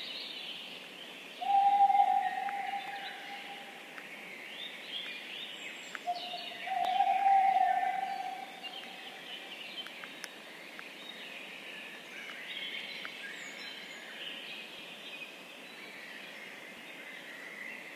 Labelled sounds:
Tawny Owl (Strix aluco)
- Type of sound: song